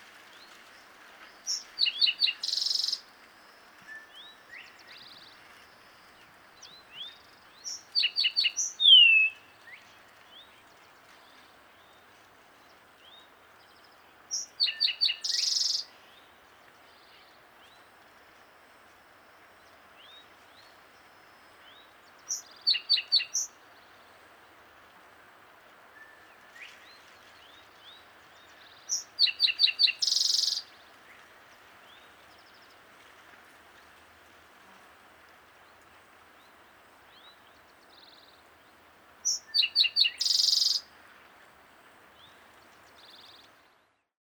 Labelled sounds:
Eastern Towhee (Pipilo erythrophthalmus)
- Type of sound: song